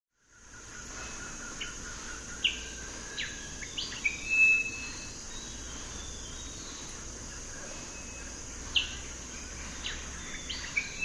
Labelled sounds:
Scaly-breasted Illadopsis (Illadopsis albipectus)